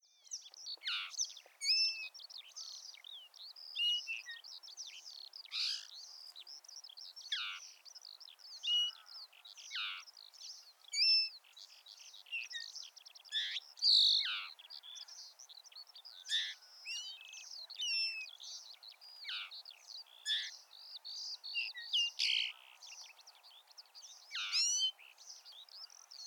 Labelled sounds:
Common Linnet (Linaria cannabina)
- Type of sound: song
- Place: Asköviken, Västerås, Sweden
- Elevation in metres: 10
- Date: 2014-06-15 17:34
- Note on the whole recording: Quiet song from one of two birds in reed in a ditch close to an open field. The birds were clearly visible in close range. None had any red color. Light rain, no wind. Traffic and aircraft noise has been filtered